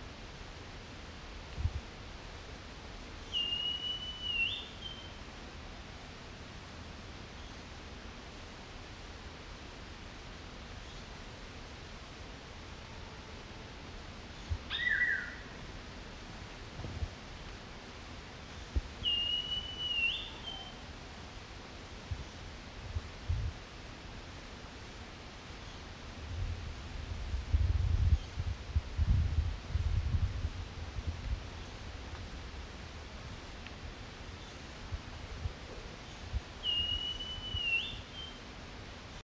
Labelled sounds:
Northern Schiffornis (Schiffornis veraepacis)
- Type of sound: song